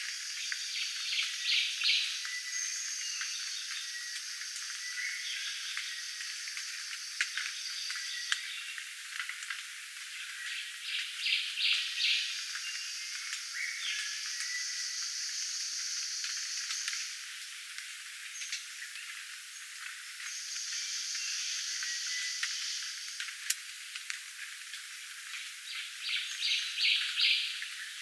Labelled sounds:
Evergreen Forest Warbler (Bradypterus lopezi)
- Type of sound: song
- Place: Dibililo camp, Mafwemiro forest, Mpwapwa, Dodoma Region, Tanzania
- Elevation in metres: 1972
- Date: 2019-06-03 08:12